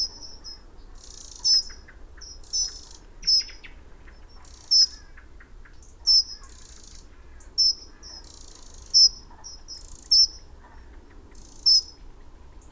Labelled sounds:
Dunnock (Prunella modularis)
- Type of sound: call
- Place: Ryedale District (near East Lutton), North Yorkshire, England, United Kingdom
- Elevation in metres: 90
- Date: 2012-10-14 07:05